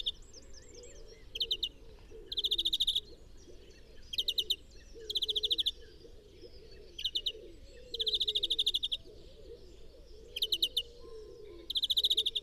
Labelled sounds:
European Greenfinch (Chloris chloris)